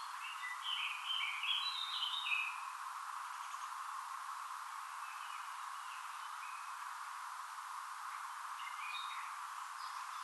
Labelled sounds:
Eurasian Blackcap (Sylvia atricapilla)
- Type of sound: song